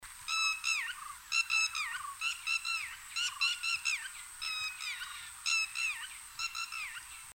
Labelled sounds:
Red-wattled Lapwing (Vanellus indicus)
- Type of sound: call
- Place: Salim Bird Sanctuary, North Goa, Goa, India
- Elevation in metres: 0
- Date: 2017-12-11 09:00